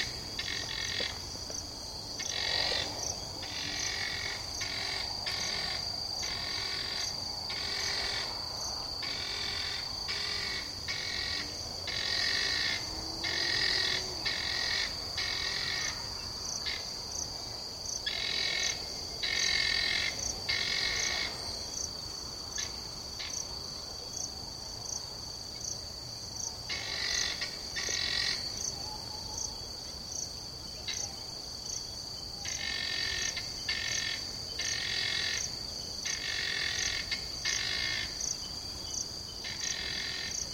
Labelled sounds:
Helmeted Guineafowl (Numida meleagris)